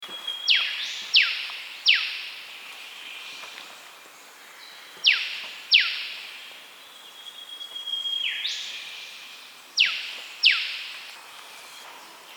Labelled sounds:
Eastern Yellow Robin (Eopsaltria australis)
- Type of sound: call
- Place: Wirrawilla Rainforest walk, Toolangi, Victoria, Australia
- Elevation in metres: 650
- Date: 2015-10-13 08:38